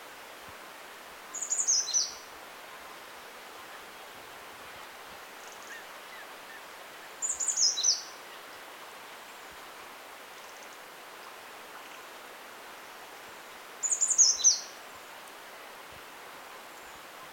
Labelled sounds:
Grey-hooded Warbler (Phylloscopus xanthoschistos)
- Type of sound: song
- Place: Lama Camp, India
- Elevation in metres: 2300
- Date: 2017-03-07 08:30
- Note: One on north slope along the road, one km below the camp